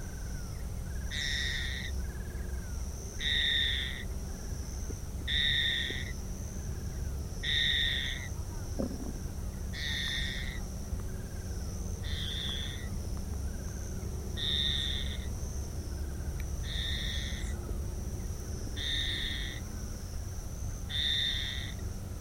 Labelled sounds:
Ocellated Crake (Micropygia schomburgkii)
- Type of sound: song